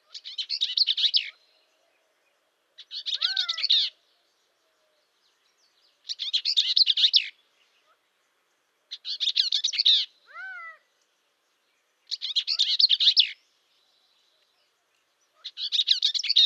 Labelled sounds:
Bell's Vireo (Vireo bellii)
- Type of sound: song